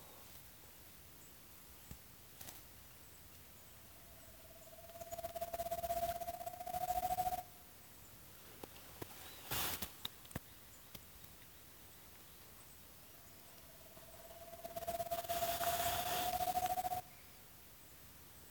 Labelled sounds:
Undulated Antpitta (Grallaria squamigera)
- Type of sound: song
- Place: Santa Rosa De Cabal, Risaralda, Colombia
- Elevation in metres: 3200
- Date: 2016-10-14 17:25